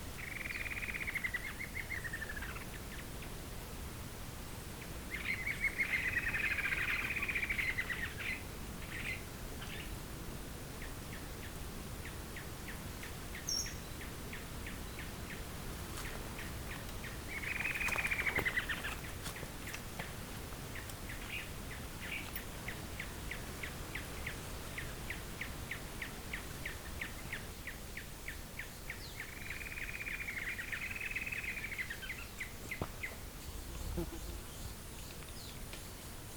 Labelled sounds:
Black-capped Antwren (Herpsilochmus atricapillus)
- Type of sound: song
- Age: adult
- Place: Estreito, Maranhão Fazenda Monte pio, Brazil
- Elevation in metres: 240
- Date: 2023-07-09 10:12
- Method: in the hand